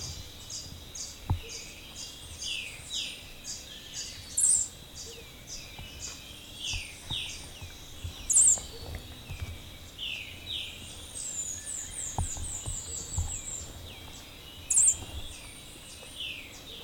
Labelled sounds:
Beryl-spangled Tanager (Tangara nigroviridis)